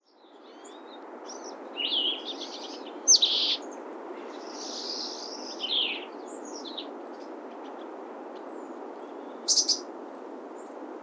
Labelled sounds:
Plumbeous Vireo (Vireo plumbeus)
- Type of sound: song
- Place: Cibola National Forest, Albuquerque, New Mexico, United States
- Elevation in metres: 2700
- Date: 2019-08-26 6:53
- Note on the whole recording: Capulin Spring Picnic Area. (Recorded with Marantz PMD 661, Sennheiser ME62, 24 inch Roché parabola)